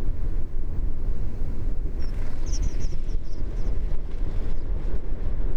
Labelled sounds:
Horned Lark (Eremophila alpestris)
- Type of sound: flight call
- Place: Oostvoorne, Voorne aan Zee, Zuid-Holland, Netherlands
- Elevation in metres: 10
- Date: 2024-01-13 10:00
- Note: Flock of 9 birds taking flight